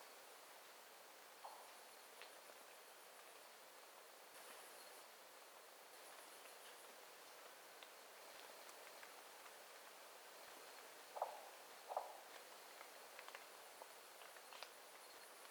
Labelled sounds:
Cinnabar Boobook (Ninox ios)
- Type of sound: song